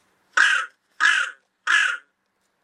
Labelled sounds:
Hooded Crow (Corvus cornix)
- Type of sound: call
- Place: Berlin-Kreuzberg, Germany
- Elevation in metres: 40
- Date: 2023-05-26 08:01